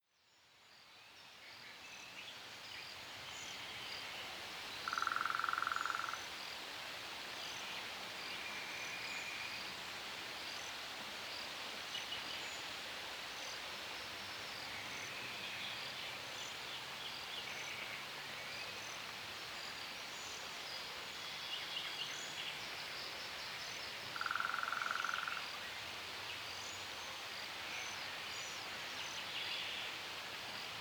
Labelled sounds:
Lesser Spotted Woodpecker (Dryobates minor)
- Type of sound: drumming
- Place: Tavolaccio, TE, Italy
- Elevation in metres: 170
- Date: 2017-05-16 18:30